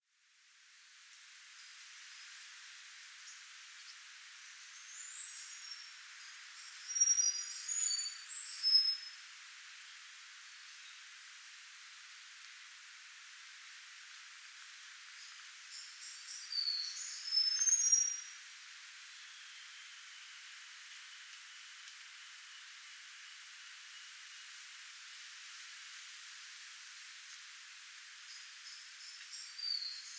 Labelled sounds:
Grey Fantail (Rhipidura albiscapa)
- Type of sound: song
- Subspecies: keasti
- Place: Mt Lewis, Queensland, Australia
- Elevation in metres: 1000
- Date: 2013-07-29 11:00
- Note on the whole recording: Recording modified: amplifying, noise removal, high pass filtering (< 1000 Hz)